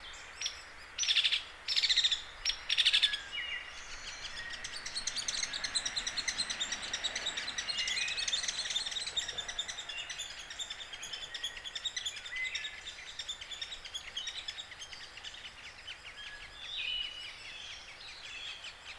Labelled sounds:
Hairy Woodpecker (Leuconotopicus villosus)
- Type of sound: alarm call, call
- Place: Upper Moreland Township (near Bryn Athyn), Montgomery County, Pennsylvania, United States
- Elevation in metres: 80
- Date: 2021-05-21 08:50